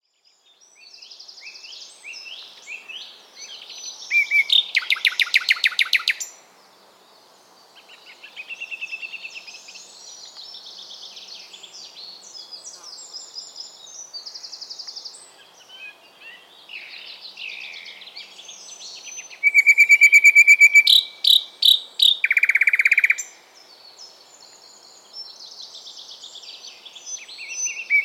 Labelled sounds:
Thrush Nightingale (Luscinia luscinia)
- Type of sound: song
- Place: Sint Jansteen, Zeeland, Netherlands
- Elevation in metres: 0
- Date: 2021-06-01 08:00
- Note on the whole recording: Rare but annual visitor to the Netherlands. This individual was showing particularly well. Same bird as XC652516, XC652614, XC652723, XC652724, and XC652725